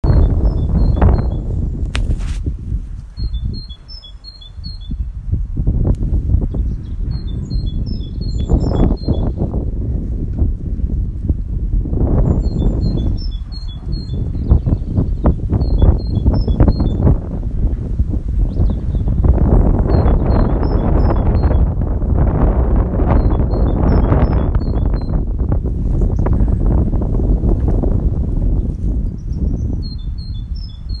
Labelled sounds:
Great Tit (Parus major)
- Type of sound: song
- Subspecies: newtoni
- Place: Babergh District (near Nayland), Suffolk, England, United Kingdom
- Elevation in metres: 50
- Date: 2019-01-28 09:30
- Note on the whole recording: Unusual variation